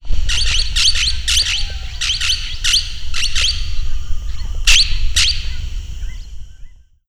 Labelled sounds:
Blue-headed Parrot (Pionus menstruus)
- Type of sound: flight call
- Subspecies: menstruus
- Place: ZF2 km 34, 80km north of Manaus, Brazil
- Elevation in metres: 110
- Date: 2019-04-03 09:40
- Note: Terra firme. Canopy, around the ZF 2- tower